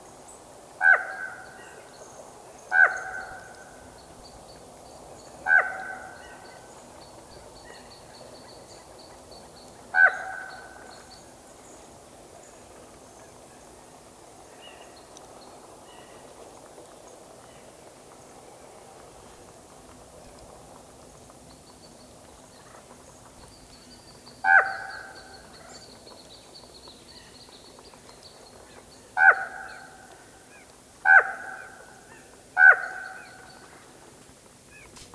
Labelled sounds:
Northern Raven (Corvus corax)
- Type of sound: call